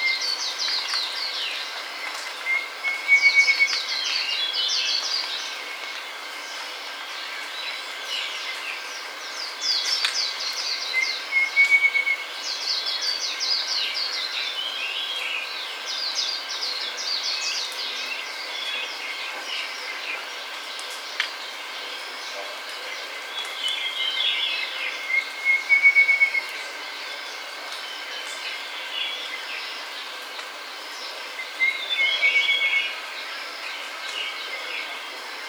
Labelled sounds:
Rufous-capped Babbler (Cyanoderma ruficeps)
- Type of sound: song